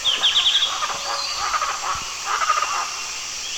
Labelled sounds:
Speckled Chachalaca (Ortalis guttata)
- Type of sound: song
- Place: Sacha Lodge, Rio Napo, Orellana, Ecuador
- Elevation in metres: 250
- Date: 1998-03-03